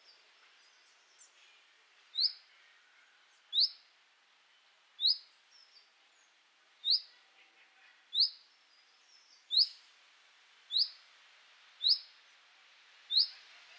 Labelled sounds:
Common Chaffinch (Fringilla coelebs)
- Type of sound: call